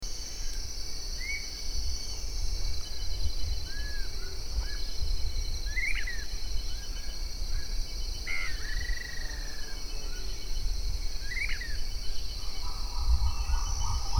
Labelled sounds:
Swainson's Flycatcher (Myiarchus swainsoni)
- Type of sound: song
- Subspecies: swainsoni
- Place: Forestal Belga (Cruce Caballero), San Pedro, Misiones, Argentina
- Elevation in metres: 420
- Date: 2019-10-23 10:00
- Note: BLL539-15 "AVES ARGENTINAS/AOP Inventario Fauna"